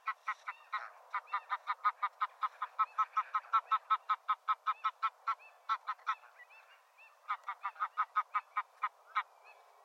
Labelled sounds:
Greylag Goose (Anser anser)
- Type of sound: alarm call, call
- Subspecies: anser
- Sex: female, male
- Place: TISNES, TROMSOE, Norway
- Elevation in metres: 10
- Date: 2017-05-03 12:11
- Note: Telinga stereo H5, sitting on snow-covered ground calling